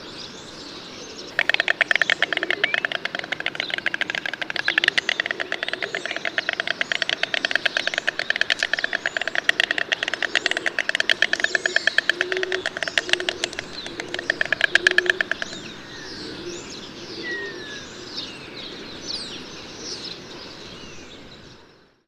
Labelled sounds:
White Stork (Ciconia ciconia)
- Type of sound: Bill clapping
- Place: Moraleja de Mata Cabras, Avila Province, Spain
- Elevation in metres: 800
- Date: 2013-03-30 07:16